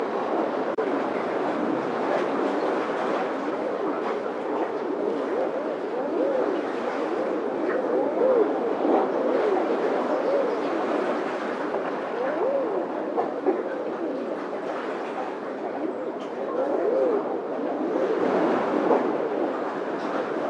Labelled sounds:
Common Eider (Somateria mollissima)
- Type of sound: song
- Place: Pinneberg (near Helgoland), Schleswig-Holstein, Germany
- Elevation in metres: 0
- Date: 2016-10-20 13:30
- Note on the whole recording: Gruppe balzender Vögel nahe am Ufer. Bandpass filter